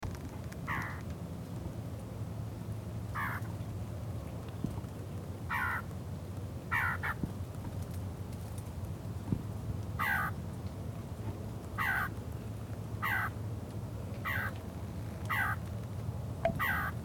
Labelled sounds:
Planalto Slaty Antshrike (Thamnophilus pelzelni)
- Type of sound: call
- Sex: male
- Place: Santa Bárbara Ecological Station, São Paulo, Brazil
- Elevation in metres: 650
- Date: 2012-05-30 06:54
- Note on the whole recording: ID certainty 100%. Natural vocalization